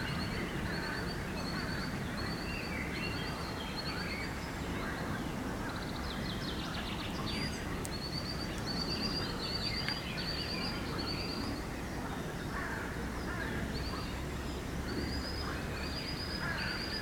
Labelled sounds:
Common Sandpiper (Actitis hypoleucos)